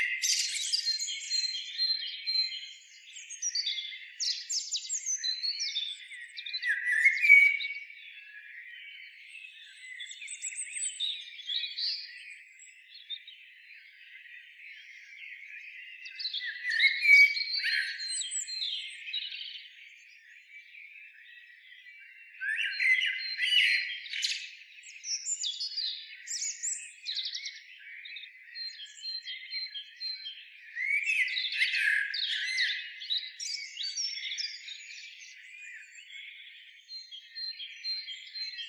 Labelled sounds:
Common Blackbird (Turdus merula)
- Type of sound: song